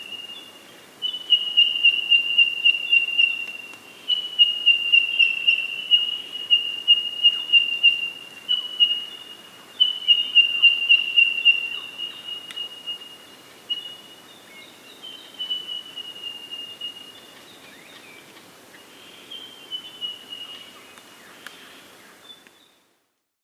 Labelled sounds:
Eastern Yellow Robin (Eopsaltria australis)
- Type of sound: song